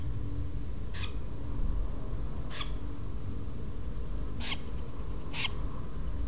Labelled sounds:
Common Snipe (Gallinago gallinago)
- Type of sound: flight call, nocturnal flight call
- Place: Great Britain (near Hunmanby), North Yorkshire, England, United Kingdom
- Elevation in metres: 60
- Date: 2020-12-27 21:16